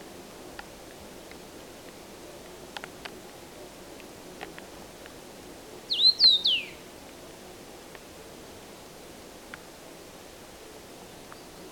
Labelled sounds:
Common Rosefinch (Carpodacus erythrinus)
- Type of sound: song